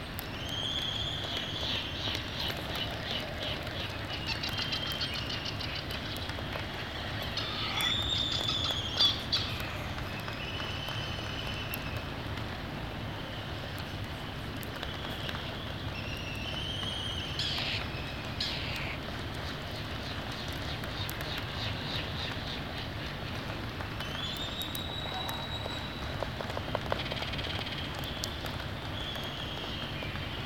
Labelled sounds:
Laysan Albatross (Phoebastria immutabilis)